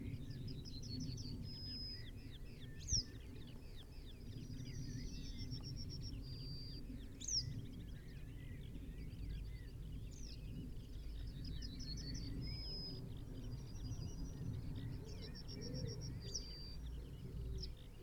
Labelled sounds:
Western Yellow Wagtail (Motacilla flava)
- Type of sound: call, flight call
- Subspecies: flavissima
- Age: adult
- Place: Ryedale District, (near Helperthorpe), North Yorkshire, England, United Kingdom
- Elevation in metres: 90
- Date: 2019-06-07 06:28